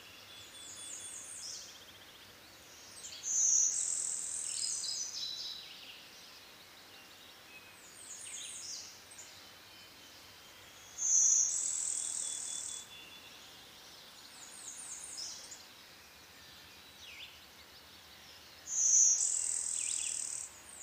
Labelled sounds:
Blue-winged Warbler (Vermivora cyanoptera)
- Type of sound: song